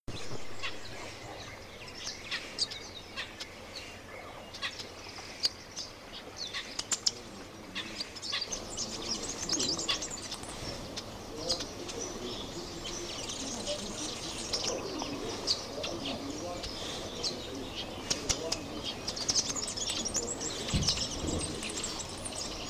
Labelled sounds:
Golden-backed Weaver (Ploceus jacksoni)
- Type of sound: call
- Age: adult
- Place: Kazinga Channel near Mweya, Queen Elizabeth II National Park, Western Region, Uganda
- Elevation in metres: 900
- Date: 2018-05-21 15:30
- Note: Nesting colony in bushes along Kazinga Channel near Mweya